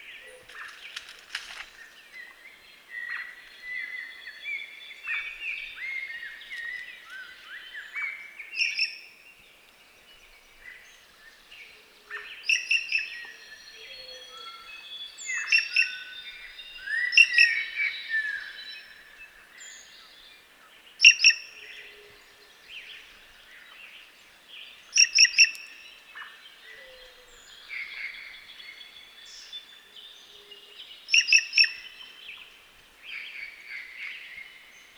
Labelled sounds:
Green Jay (Cyanocorax luxuosus)
- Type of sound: call